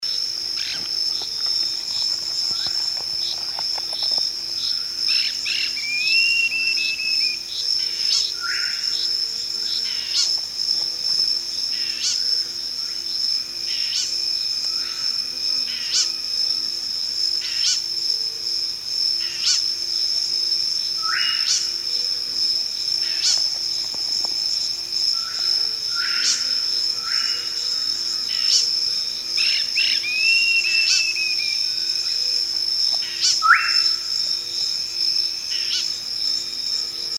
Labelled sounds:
Sooty-crowned Flycatcher (Myiarchus phaeocephalus)
- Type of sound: call
- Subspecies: phaeocephalus
- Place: El Oro: El Cubo, Arenillas Ecological Reserve, Ecuador
- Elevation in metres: 30
- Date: 2002-08-03 18:00